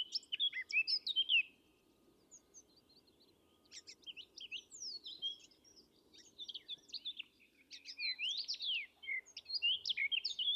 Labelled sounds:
Eurasian Blackcap (Sylvia atricapilla)
- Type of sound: song